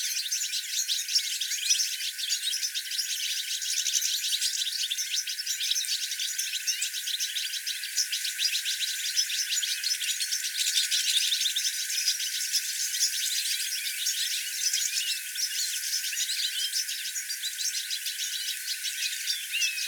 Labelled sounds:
European Goldfinch (Carduelis carduelis)
- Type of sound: call